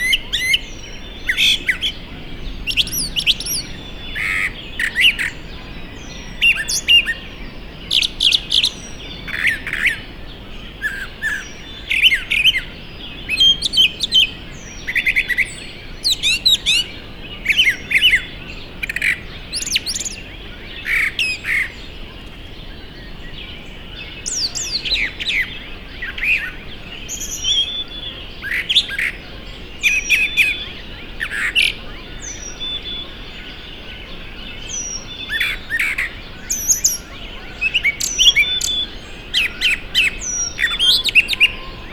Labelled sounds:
Brown Thrasher (Toxostoma rufum)
- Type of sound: song